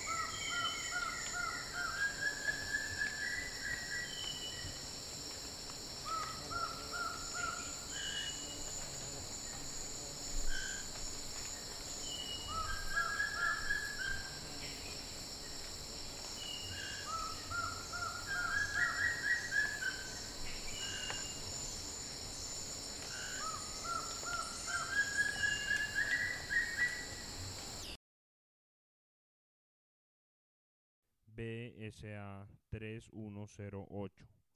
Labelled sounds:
Wing-barred Piprites (Piprites chloris)